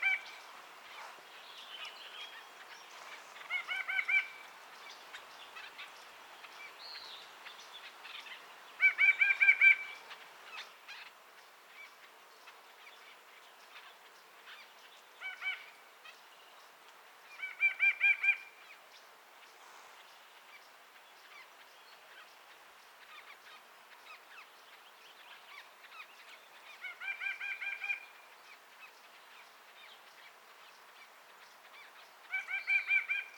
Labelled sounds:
White-breasted Nuthatch (Sitta carolinensis)